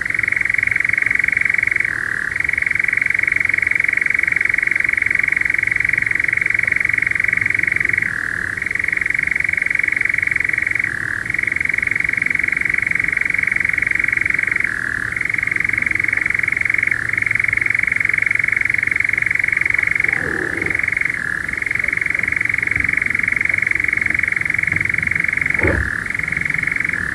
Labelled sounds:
European Nightjar (Caprimulgus europaeus)
- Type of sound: song